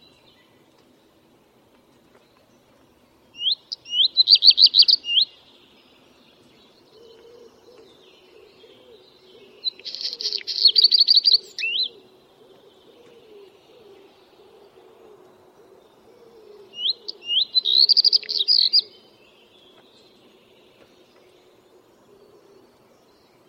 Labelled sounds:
Common Redstart (Phoenicurus phoenicurus)
- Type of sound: Song